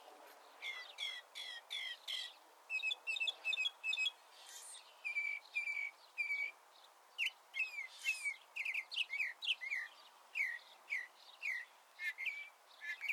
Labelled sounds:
Northern Mockingbird (Mimus polyglottos)